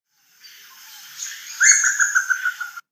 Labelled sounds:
Kaempfer's Woodpecker (Celeus obrieni)
- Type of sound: call
- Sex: male
- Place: Varjão, Goiás, Brazil
- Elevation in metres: 600
- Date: 2018-01-13 09:30
- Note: The location is not exact for security reasons